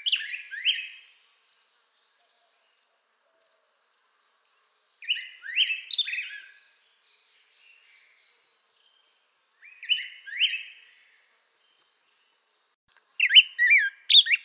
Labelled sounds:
Yellow Grosbeak (Pheucticus chrysopeplus)